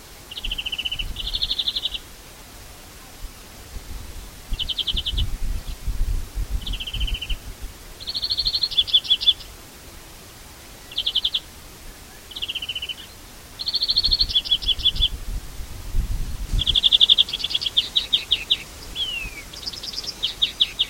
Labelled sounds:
European Greenfinch (Chloris chloris)
- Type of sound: song